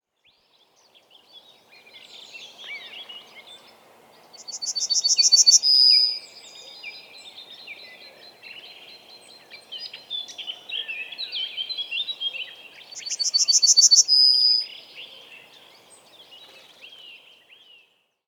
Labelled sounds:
Yellowhammer (Emberiza citrinella)
- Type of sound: song
- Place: Gmina Wyry (near Wyry), Powiat mikołowski, Śląskie, Poland
- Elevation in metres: 280
- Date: 2021-05-09 07:14
- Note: An edge of a forest. ME 66, Tascam DR-100 MK III